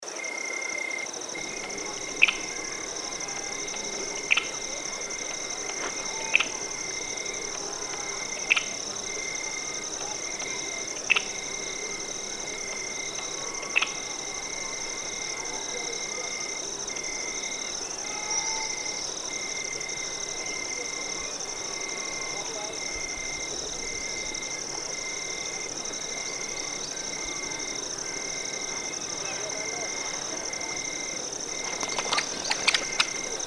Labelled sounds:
Painted Sandgrouse (Pterocles indicus)
- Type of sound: flight call
- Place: Siyana, Jalore, Rajasthan, India
- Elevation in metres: 180
- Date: 2015-01-15 18:35
- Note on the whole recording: Clicks made in flight, not long after dark when the birds had come to drink at a small pond. These calls from at least two pairs that left the pond after drinking, calling in flight